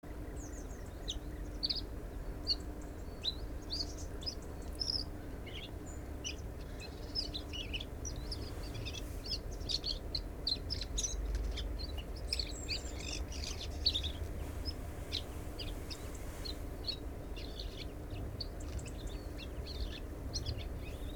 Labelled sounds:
Bluethroat (Luscinia svecica)
- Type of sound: call, song, autumnal
- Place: Novocheboksarsk, gorod Novocheboksarsk, Chuvashia, Russian Federation
- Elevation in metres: 50
- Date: 2013-09-15 09:00